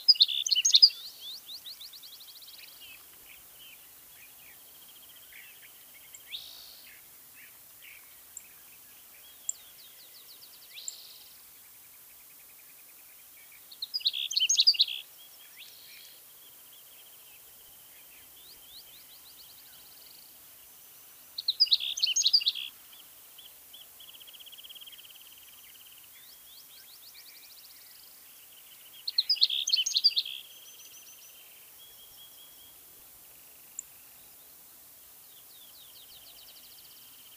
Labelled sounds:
Bell's Sparrow (Artemisiospiza belli)